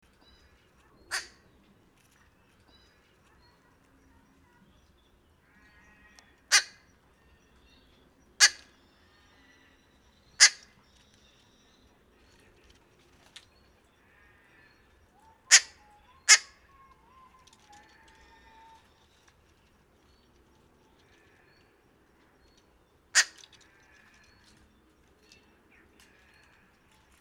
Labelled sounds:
Black-billed Wood Hoopoe (Phoeniculus somaliensis)
- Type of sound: call
- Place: Awash National Park, Ethiopia
- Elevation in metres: 1000
- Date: 2014-12-24 08:00
- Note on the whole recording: natural vocalization; calls from a bird moving at mid-height through tall riparian forest